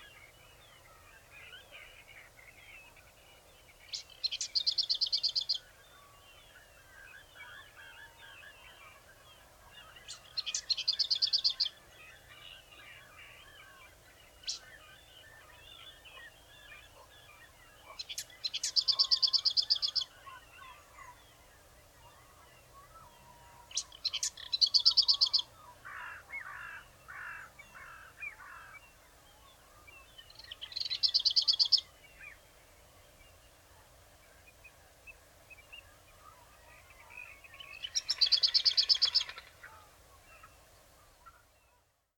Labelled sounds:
Lesser Whitethroat (Curruca curruca)
- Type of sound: song